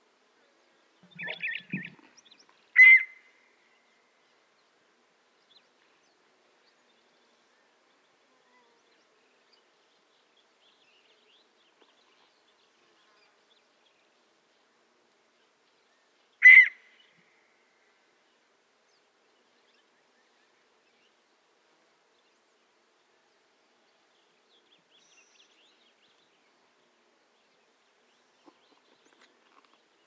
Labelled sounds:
Scaled Quail (Callipepla squamata)